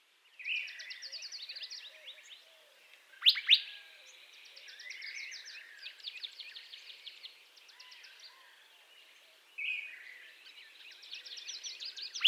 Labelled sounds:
Curve-billed Thrasher (Toxostoma curvirostre)